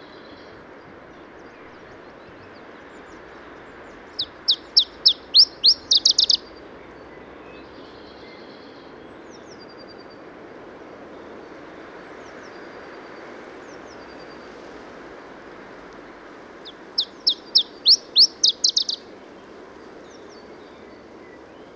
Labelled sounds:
Iberian Chiffchaff (Phylloscopus ibericus)
- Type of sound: song